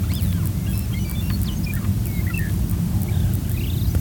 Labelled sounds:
Western Meadowlark (Sturnella neglecta)
- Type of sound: song
- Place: Rancho Cordova, Sacramento County, California, United States
- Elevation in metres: 100
- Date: 2020-02-18 10:30
- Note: The sound was coming from grassland habitat near a small group of Western Meadowlarks. Sound seems meadowlark like, but couldn't see one actually making the sound. Is this just an uncommon vocalization for Western Meadowlark? ID resolved. See discussion below